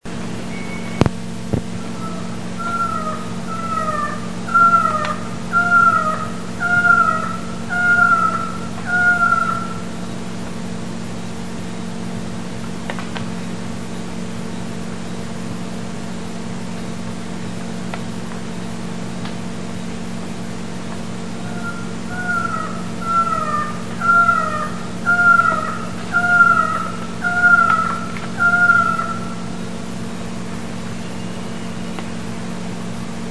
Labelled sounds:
Slaty-backed Forest Falcon (Micrastur mirandollei)
- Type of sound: song
- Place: Paranaíta, Mato Grosso, Brazil
- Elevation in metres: 240
- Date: 2009-05-14 07:00
- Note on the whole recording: interval between sequences reduced